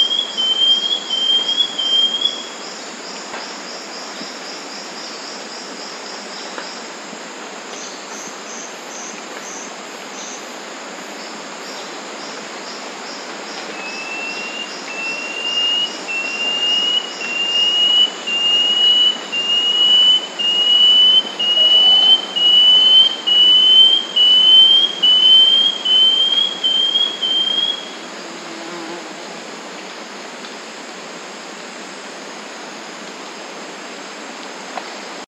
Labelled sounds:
Banded Antbird (Dichrozona cincta)
- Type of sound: song